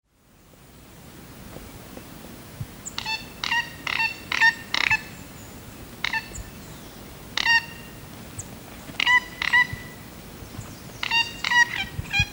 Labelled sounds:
Plate-billed Mountain Toucan (Andigena laminirostris)
- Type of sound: call
- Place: Carchi: Chilma, Ecuador
- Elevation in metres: 2240
- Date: 2002-03-03 08:40